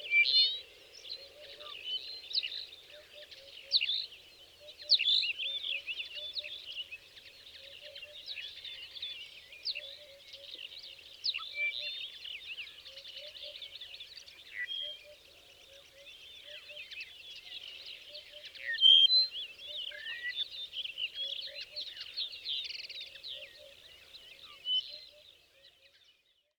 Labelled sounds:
Dupont's Lark (Chersophilus duponti)
- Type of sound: call